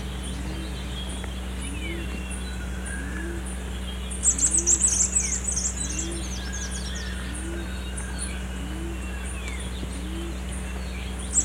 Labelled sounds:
Blue-capped Tanager (Sporathraupis cyanocephala)
- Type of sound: song